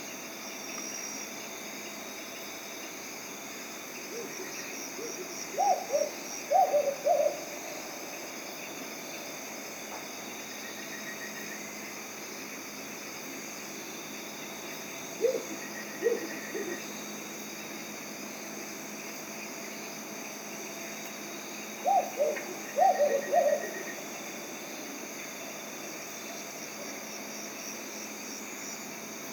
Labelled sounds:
African Wood Owl (Strix woodfordii)